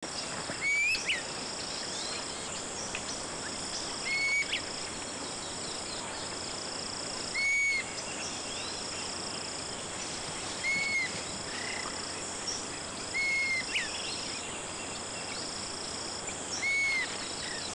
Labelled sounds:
Yellow-crowned Tyrannulet (Tyrannulus elatus)
- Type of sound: call
- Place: Salvacion surroundings - Madre de Dios, Peru
- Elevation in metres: 550
- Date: 2008-04-14 10:00